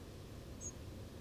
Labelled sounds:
Spotted Flycatcher (Muscicapa striata)
- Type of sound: nocturnal flight call
- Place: Arrondissement de Caen (near Feuguerolles-Bully), Calvados, Normandie, France
- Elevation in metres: 60
- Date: 2022-09-07 04:08